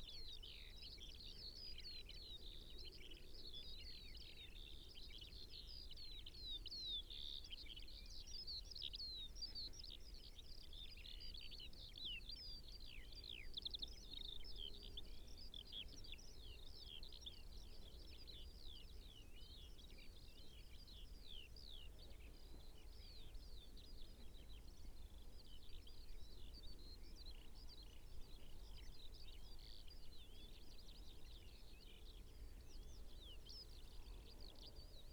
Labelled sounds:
Eurasian Skylark (Alauda arvensis)
- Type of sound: song